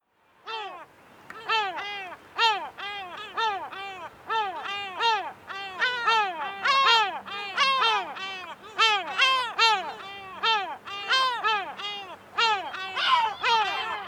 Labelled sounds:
Yellow-legged Gull (Larus michahellis)
- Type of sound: alarm call, call
- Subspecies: michahellis
- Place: Marseille, Bouches-du-Rhône, Provence-Alpes-Côte d'Azur, France
- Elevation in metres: 20
- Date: 2015-04-25 15:30
- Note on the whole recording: Several pairs on a breeding site. High-pass filter (250Hz, 6dB)